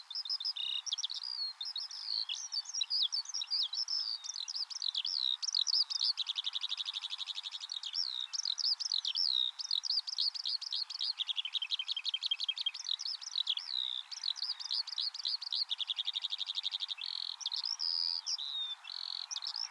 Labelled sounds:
Eurasian Skylark (Alauda arvensis)
- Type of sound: song